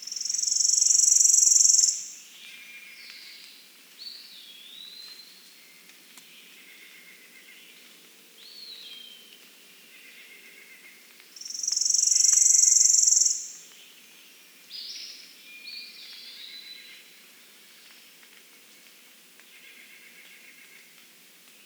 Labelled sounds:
Worm-eating Warbler (Helmitheros vermivorum)
- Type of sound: song